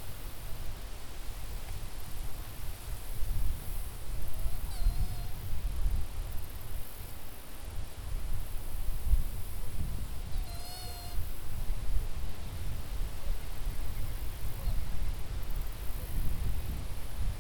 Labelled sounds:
Common Gallinule (Gallinula galeata)